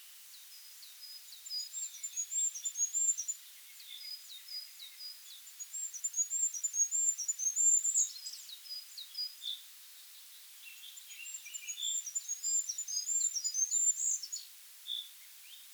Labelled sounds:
Goldcrest (Regulus regulus)
- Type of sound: song
- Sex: male
- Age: adult
- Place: Gmina Łabowa (near Krynica), nowosądecki, Małopolskie, Poland
- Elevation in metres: 800
- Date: 2021-03-14 08:30